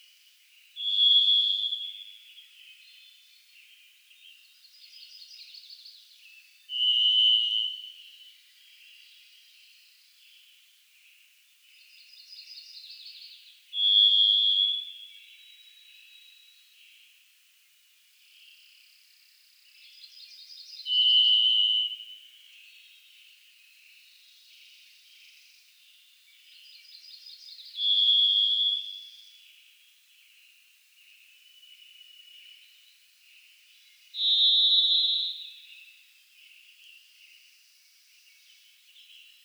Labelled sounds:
Varied Thrush (Ixoreus naevius)
- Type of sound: song